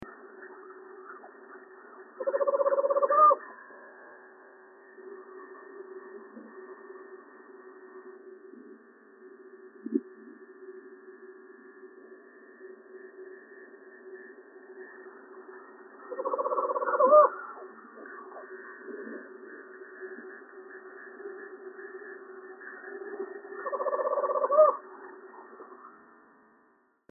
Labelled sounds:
Tropical Screech Owl (Megascops choliba)
- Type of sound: song
- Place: Finca San Jorge, Morelia/Caquetá, Colombia
- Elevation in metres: 240
- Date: 2020-05-12 19:00